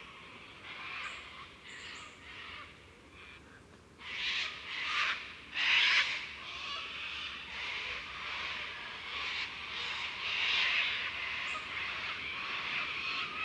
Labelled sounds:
Sulphur-crested Cockatoo (Cacatua galerita)